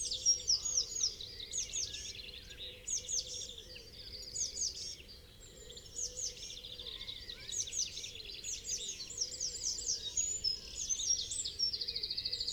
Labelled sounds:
Eurasian Wren (Troglodytes troglodytes)
- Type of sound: song